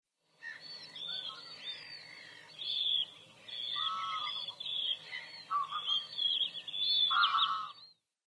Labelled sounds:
Dunlin (Calidris alpina)
- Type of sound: flight call
- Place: Hjälstaviken, Uppland, Sweden
- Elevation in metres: 50
- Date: 2011-07-12 21:00